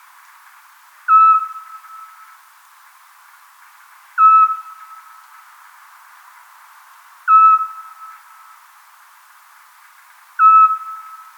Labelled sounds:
Eurasian Scops Owl (Otus scops)
- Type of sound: song
- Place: Uelzen Agentur für Arbeit (near Uelzen), Niedersachsen, Germany
- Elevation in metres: 40
- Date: 2019-06-02 23:13